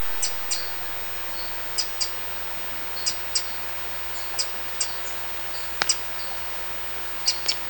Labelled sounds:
Pacific Wren (Troglodytes pacificus)
- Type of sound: call
- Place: Big Santa Anita Canyon, San Gabriel Mountains, Los Angeles County, California, United States
- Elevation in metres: 900
- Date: 2013-02-24 09:45
- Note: The bird was moving rapidly in brush next to a creek. The bird stayed very close to the ground: generally within 20 cm